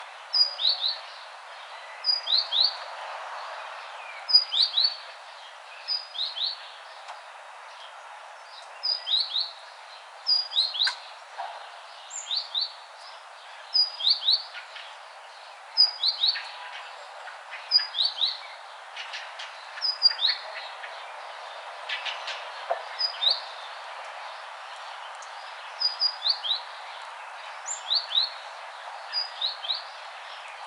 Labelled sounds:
Great Tit (Parus major)
- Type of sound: call
- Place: Augsburg, Vogelmauer 13, Germany
- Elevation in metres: 480
- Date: 2016-01-16 10:00
- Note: in city-habitat; on my balcony...to neighbors-gardens -- sound was trapped